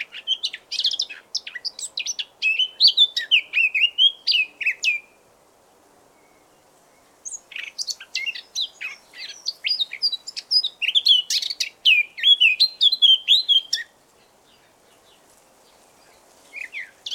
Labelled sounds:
Eurasian Blackcap (Sylvia atricapilla)
- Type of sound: song